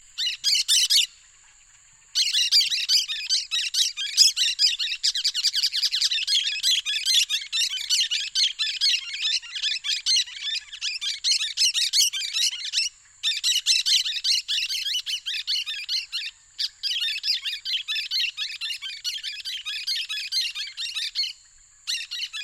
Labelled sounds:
Orange-chinned Parakeet (Brotogeris jugularis)
- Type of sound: song
- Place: Salto de Agua, Pijijiapan, Chiapas, Mexico
- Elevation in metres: 10
- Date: 2017-09-03 09:30
- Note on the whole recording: wildtronics mono amplified DR 05 two birds